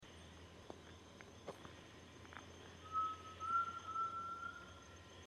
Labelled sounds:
Undulated Tinamou (Crypturellus undulatus)
- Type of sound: song
- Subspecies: yapura
- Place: Lumbaqui, Sucumbíos, Ecuador
- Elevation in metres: 700
- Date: 2018-02-22 17:45